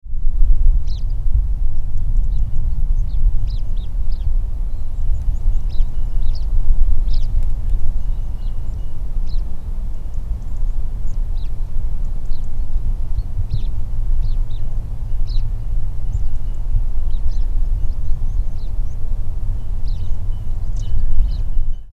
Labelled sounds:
Richard's Pipit (Anthus richardi)
- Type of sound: flight call
- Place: Mas Chauvet / ISTRES, France
- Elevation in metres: 30
- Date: 2011-12-04 15:08